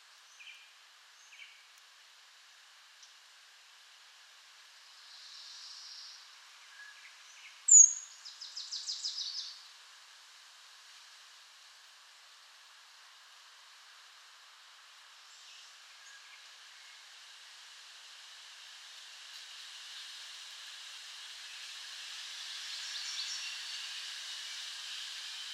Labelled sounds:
Brown Creeper (Certhia americana)